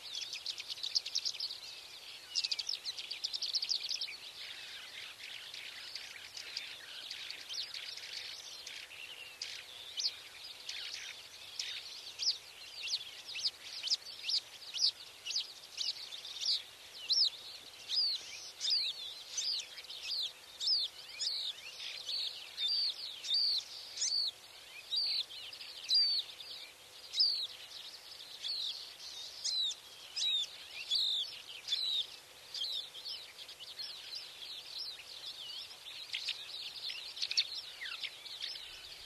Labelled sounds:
Mediterranean Short-toed Lark (Alaudala rufescens)
- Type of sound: song